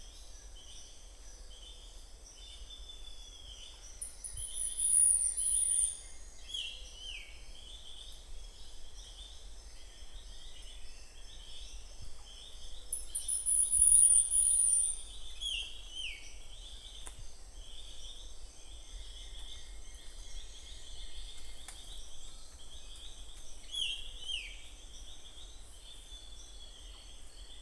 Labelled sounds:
Pectoral Sparrow (Arremon taciturnus)
- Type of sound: song
- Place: Amazonia Lodge, Madre de Dios, Peru
- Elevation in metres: 480
- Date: 2012-10-23 05:31